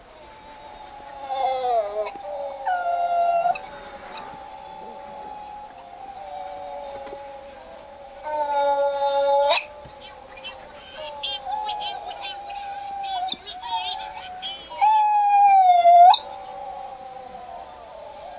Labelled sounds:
Desertas Petrel (Pterodroma deserta)
- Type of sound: call, nocturnal flight call
- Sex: female, male
- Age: adult
- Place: Bugio, Madeira, Portugal
- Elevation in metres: 300
- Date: 2019-09-16 21:00
- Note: Birds were recorded arriving in the colony at night, calling in flight, passing by. Probably, a large percentage of the calling birds are non-breeders or prospecting birds. On the recording are moaning calls (lower and slightly more hoarse probably by females e.g. at 0:07 to 0:09, higher and more clear probably by males e.g at 0:14 to 0:15). Wing beats of birds passing by can be heard, too. Flight calls of an incoming male Cory's Shearwater Calonectris borealis (0:08 to 0:13) and flight calls of more Desertas petrels Pterodroma desertas can be heard in the background. Calling activity in the colony was only high before the moonrise. The recording was modified using a high pass filter at 300 Hz and moderate noise reduction. Acknowledgements: Paulo Oliviera and Dilia Menezes, IFCN - Parque Natural da Madeira; Mónica Silva, Centro de Ecologia, Evolução e Alterações Ambientais (cE3c), Faculdade de Ciências, Universidade de Lisboa